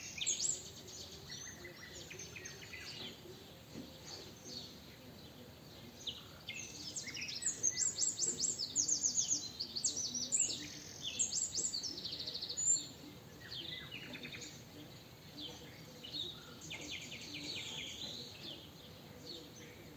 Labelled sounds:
Eurasian Wren (Troglodytes troglodytes)
- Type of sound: song